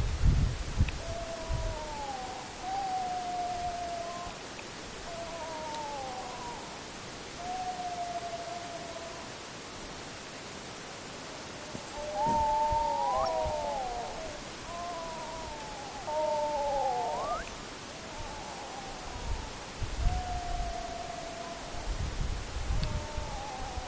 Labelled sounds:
Zino's Petrel (Pterodroma madeira)
- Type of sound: song